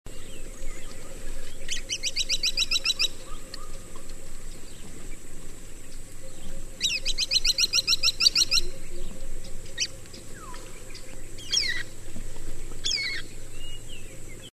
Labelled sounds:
Grey-and-buff Woodpecker (Hemicircus concretus)
- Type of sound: call
- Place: Semanai, West Kalimantan, Borneo, Indonesia
- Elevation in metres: 10
- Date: 2000-07-20
- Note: Two types of call (long and short) from two birds. Longer call has been scored